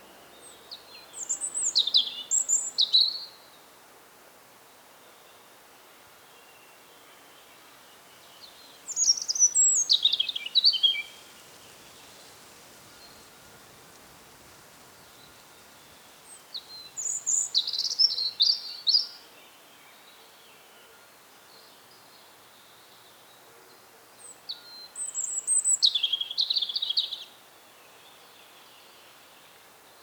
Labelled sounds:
European Robin (Erithacus rubecula)
- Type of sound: song